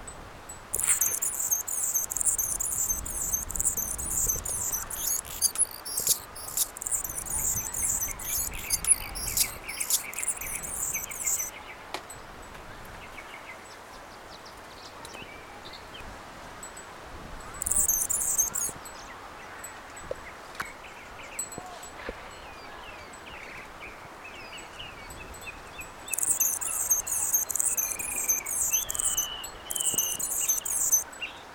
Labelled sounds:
Anna's Hummingbird (Calypte anna)
- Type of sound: song